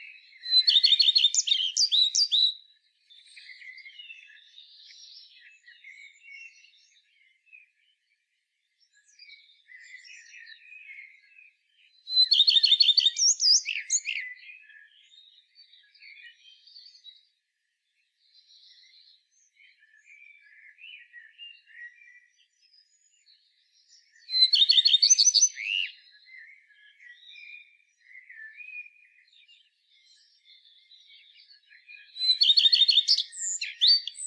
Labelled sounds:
Common Redstart (Phoenicurus phoenicurus)
- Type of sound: song